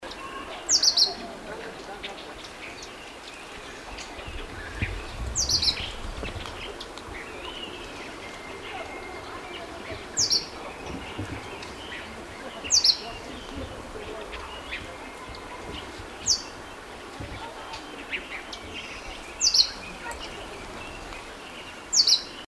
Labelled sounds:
Rufous-vented Yuhina (Yuhina occipitalis)
- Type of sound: call
- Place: Lamperi Royal Botanical Park, Bhutan
- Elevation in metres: 2800
- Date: 2012-11-06 13:30